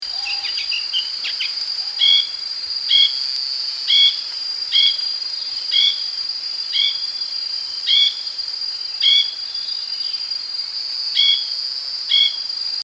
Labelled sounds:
Hairy-backed Bulbul (Tricholestes criniger)
- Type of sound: call
- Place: Ban Bang Thieo, Khao Nor Chuchi, Krabi, Thailand
- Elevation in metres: 80
- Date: 2002-04-10